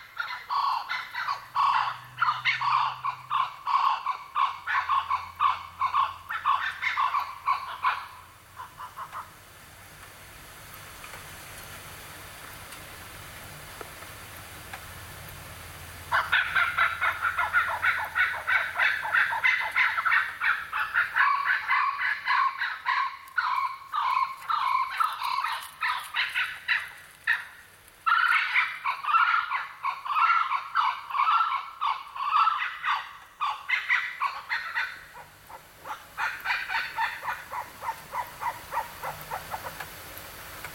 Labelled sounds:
Blue-winged Kookaburra (Dacelo leachii)
- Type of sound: call